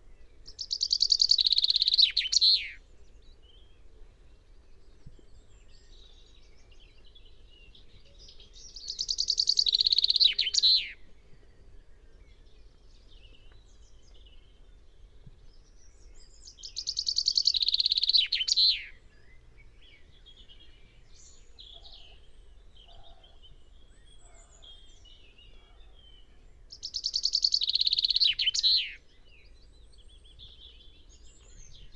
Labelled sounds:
Common Chaffinch (Fringilla coelebs)
- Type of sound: song